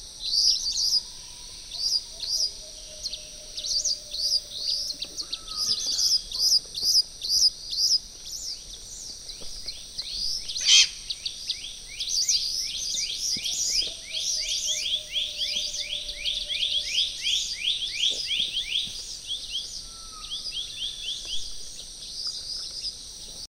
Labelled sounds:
Rufous Paradise Flycatcher (Terpsiphone cinnamomea)
- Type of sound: song